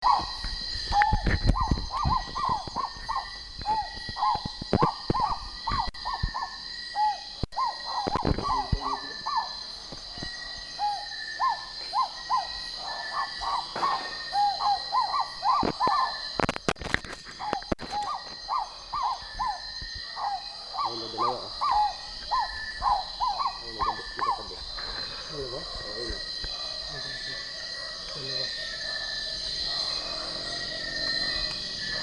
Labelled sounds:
Luzon Hawk-Owl (Ninox philippensis)
- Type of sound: call, duet
- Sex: female, male
- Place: Tanay, Rizal, Calabarzon, Philippines
- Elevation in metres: 480
- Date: 2017-10-28 22:24
- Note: Two birds were perched side by side on a branch, around 30 meters from the ground. The pair gave of the call when a torch light was flashed on them